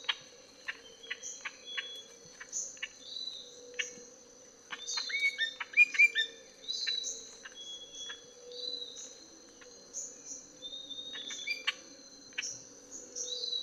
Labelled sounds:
Velvet-fronted Grackle (Lampropsar tanagrinus)